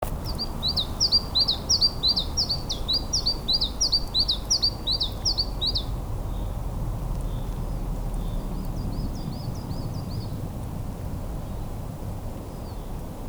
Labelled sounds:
Common Chiffchaff (Phylloscopus collybita)
- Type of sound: song
- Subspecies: tristis
- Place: Beloretskiy rayon, Respublika Bashkortostan, Russian Federation
- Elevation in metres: 600
- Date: 2016-05-04 16:30